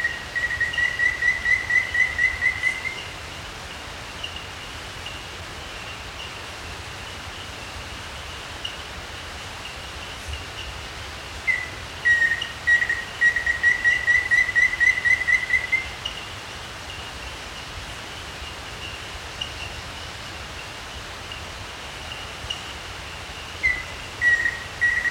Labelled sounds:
Chestnut-naped Antpitta (Grallaria nuchalis)
- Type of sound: song